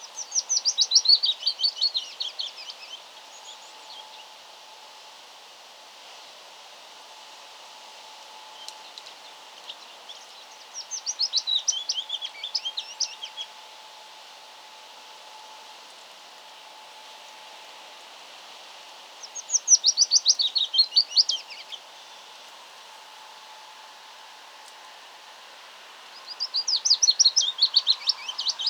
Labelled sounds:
Willow Warbler (Phylloscopus trochilus)
- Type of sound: song